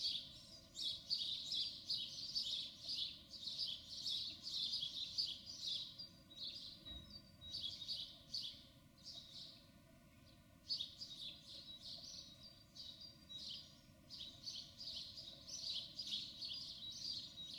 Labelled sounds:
House Sparrow (Passer domesticus)